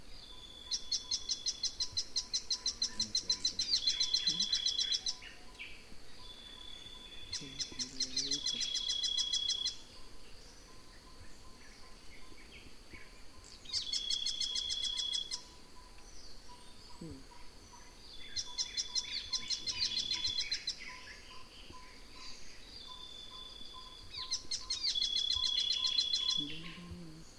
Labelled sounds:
Chestnut-throated Apalis (Apalis porphyrolaema)
- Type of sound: alarm call, call
- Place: Rubanda (near Kanaba), Wilaya ya Kisoro, Mkoa wa Magharibi, Uganda
- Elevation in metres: 2300
- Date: 2005-11-21 11:00